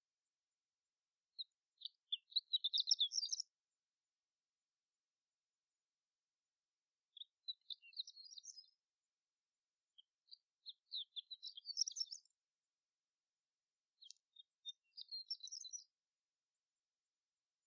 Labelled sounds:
Horned Lark (Eremophila alpestris)
- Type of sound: song